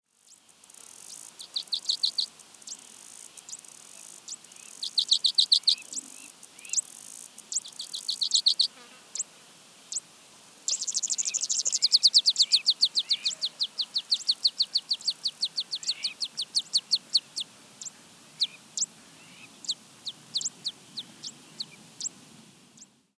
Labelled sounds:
Long-tailed Widowbird (Euplectes progne)
- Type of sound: song
- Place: Rietvlei Nature Reserve, South Africa
- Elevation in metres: 1500
- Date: 2016-12-30 17:00
- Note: A nice song sequence from a male with his ridiculous tail. Perched just above grass-level on a small bush